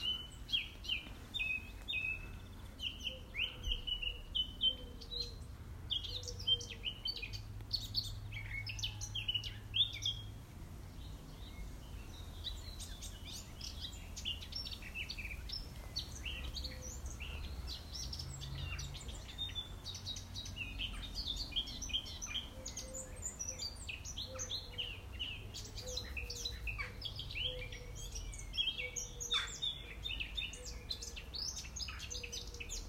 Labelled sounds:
Eurasian Blackcap (Sylvia atricapilla)
- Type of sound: song
- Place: Sint-Oedenrode, Meierijstad, Noord-Brabant, Netherlands
- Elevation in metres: 10
- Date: 2019-05-17 17:30
- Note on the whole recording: Recording of bird song and I would like to know what bird it is. I have no been able to sport the bird